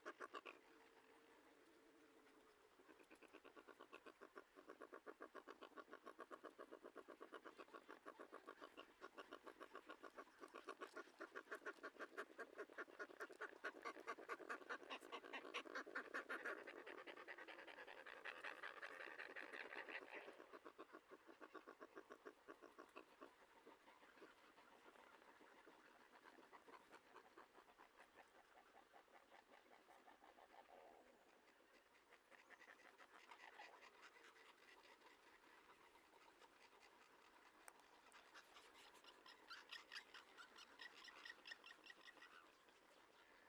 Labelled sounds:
Antarctic Petrel (Thalassoica antarctica)